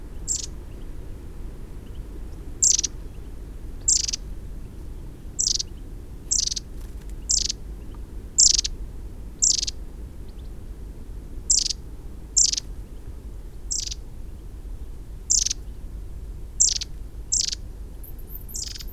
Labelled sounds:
Long-tailed Tit (Aegithalos caudatus)
- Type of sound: call
- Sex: male
- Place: Ryedale District (near Helperthorpe), North Yorkshire, England, United Kingdom
- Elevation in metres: 80
- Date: 2012-04-26 05:35
- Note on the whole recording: Long-tailed tit ... not filtered ... parabolic ... breezy